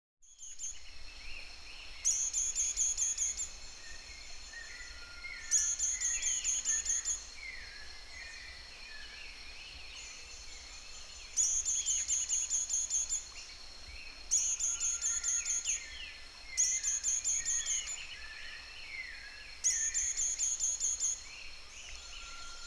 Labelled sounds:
White-throated Hummingbird (Leucochloris albicollis)
- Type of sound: song
- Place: Intervales State Park. Mirante, Brazil
- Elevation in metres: 900
- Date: 2013-12-28 07:30